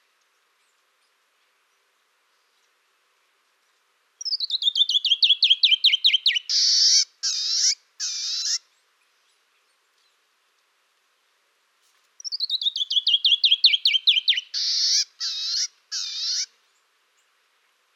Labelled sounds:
Canyon Wren (Catherpes mexicanus)